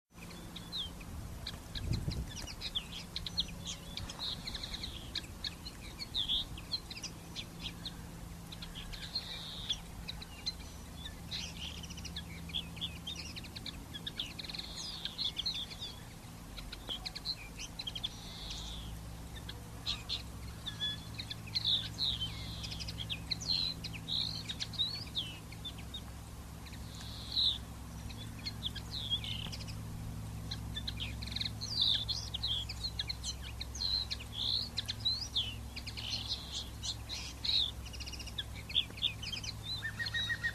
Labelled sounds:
Common Linnet (Linaria cannabina)
- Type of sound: song
- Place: Handschuhsheimer Feld, (near Heidelberg), Baden-Württemberg, Germany
- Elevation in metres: 110
- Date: 2019-02-24 11:15